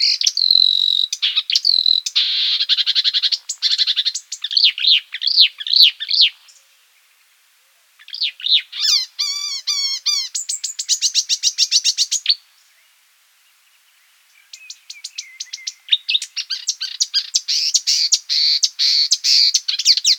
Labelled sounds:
Marsh Warbler (Acrocephalus palustris)
- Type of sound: song